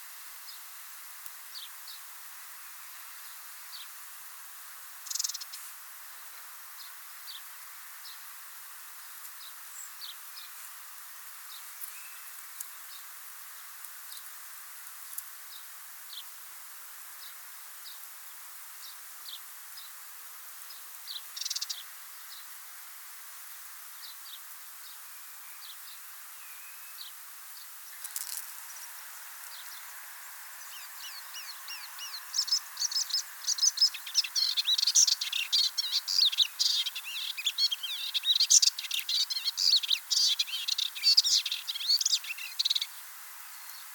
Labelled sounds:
Melodious Warbler (Hippolais polyglotta)